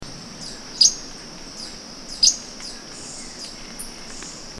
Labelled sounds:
Yellow-lored Tody-Flycatcher (Todirostrum poliocephalum)
- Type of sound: canto
- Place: Trilha dos Tucanos, Tapirai, São Paulo, Brazil
- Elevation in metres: 730
- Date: 2016-05-16 10:05